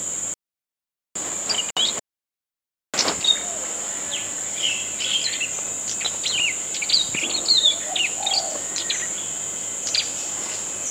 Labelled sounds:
Ashy Tailorbird (Orthotomus ruficeps)
- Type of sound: sub-song